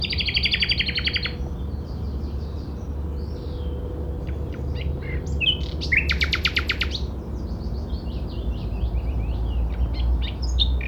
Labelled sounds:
Common Nightingale (Luscinia megarhynchos)
- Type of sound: song
- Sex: male
- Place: Central Bedfordshire, England, United Kingdom
- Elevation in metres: 90
- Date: 1993-05-04 04:45
- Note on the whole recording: Nightingale song ... not filtered ... parabolic ... noisy background